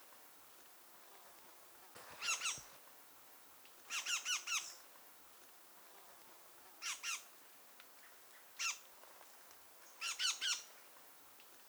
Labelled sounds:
Hepatic Tanager (Piranga hepatica)
- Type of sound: call
- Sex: male
- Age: adult
- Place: Panama City, Panama, Panamá Province
- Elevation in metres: 950
- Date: 2023-12-28 11:18